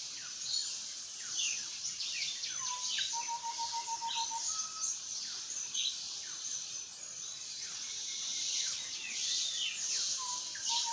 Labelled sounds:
Rufous-and-white Wren (Thryophilus rufalbus)
- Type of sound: song